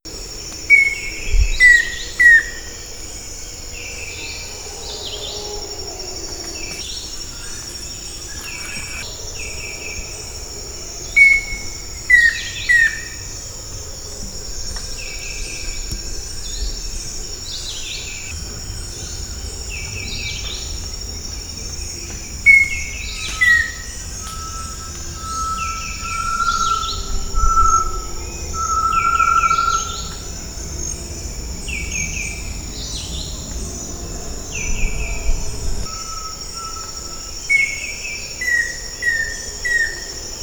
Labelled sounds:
Black-faced Antthrush (Formicarius analis)
- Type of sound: song
- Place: Pipeline Road, Soberania National Park, Panama
- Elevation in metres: 70
- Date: 2017-04-07 06:06